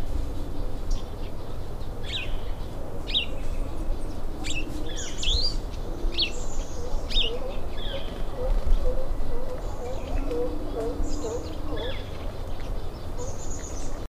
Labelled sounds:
Hutton's Vireo (Vireo huttoni)
- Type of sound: song